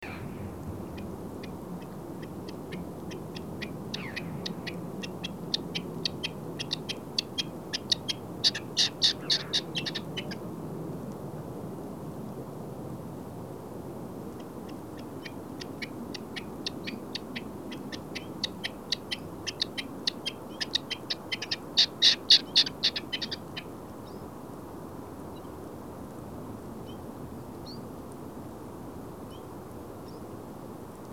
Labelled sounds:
Rock Partridge (Alectoris graeca)
- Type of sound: song
- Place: La Vanoise National Park (near Termignon), Savoie, Rhone-Alpes, France
- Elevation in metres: 2000
- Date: 1997-05-06 10:00